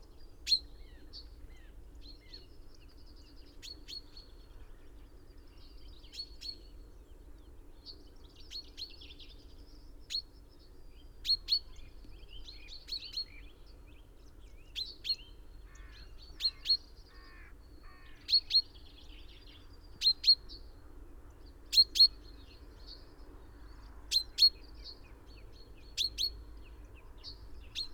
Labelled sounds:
Common Chaffinch (Fringilla coelebs)
- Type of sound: call